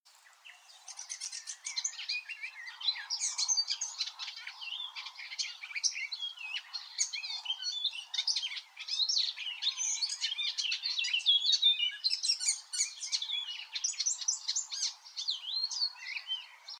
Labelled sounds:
Icterine Warbler (Hippolais icterina)
- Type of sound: song
- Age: adult
- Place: Dragotin, Općina Trnava, Osječko-baranjska županija, Croatia
- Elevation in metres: 130
- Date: 2020-05-11 13:00